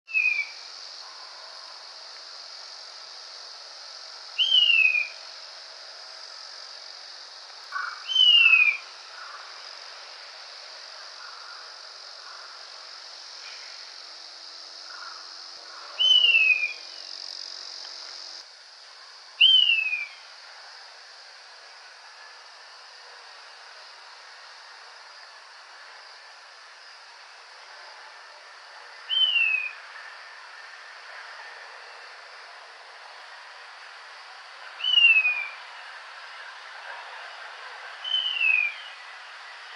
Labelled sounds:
Crested Honey Buzzard (Pernis ptilorhynchus)
- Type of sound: call
- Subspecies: orientalis
- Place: Morioka Zoological Park ZOOMO, Morioka City, Iwate Prefecture, Japan
- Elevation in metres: 260
- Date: 2022-09-03 10:45
- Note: After mild noise reduction and amplification of XC747313. Some editing to remove noisy parts was done. See explanation in XC747313